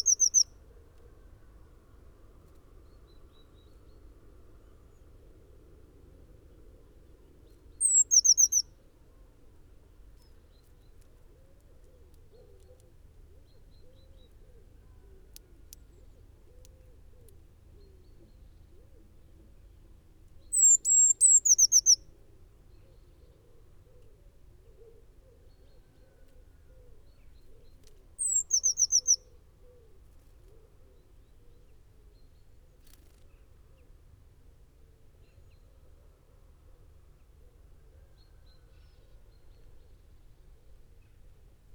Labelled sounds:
Eurasian Blue Tit (Cyanistes caeruleus)